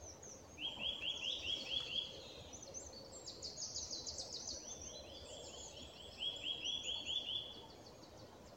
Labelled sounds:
Eurasian Nuthatch (Sitta europaea)
- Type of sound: song
- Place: Darda, Općina Darda, Osijek-Baranja County, Croatia
- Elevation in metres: 90
- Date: 2022-02-10 09:00